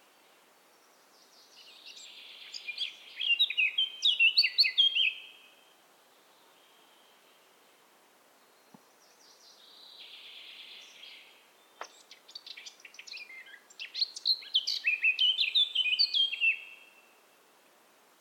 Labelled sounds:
Eurasian Blackcap (Sylvia atricapilla)
- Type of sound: song